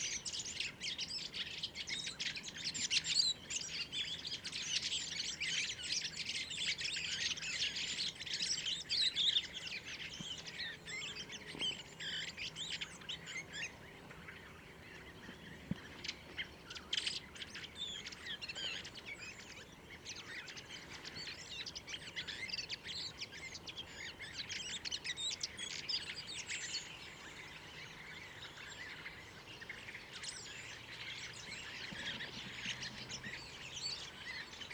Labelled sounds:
Redwing (Turdus iliacus)